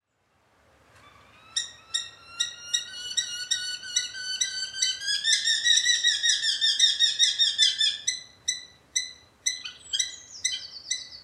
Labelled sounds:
Eurasian Hobby (Falco subbuteo)
- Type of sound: call, duet
- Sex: female, male
- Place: Bådahällan, Umeå Municipality, Västerbotten County, Sweden
- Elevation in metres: 0
- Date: 2023-05-01 06:00
- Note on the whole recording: SNR 55dB (ISO/ITU). Pair bonding at potential breeding site. Unattended recording with concealed microphones